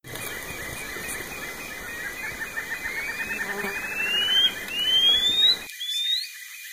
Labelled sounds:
Grey Antwren (Myrmotherula menetriesii)
- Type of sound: song
- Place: Cristalino Jungle Lodge, MT, Brazil
- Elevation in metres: 260
- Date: 2017-09-04 07:30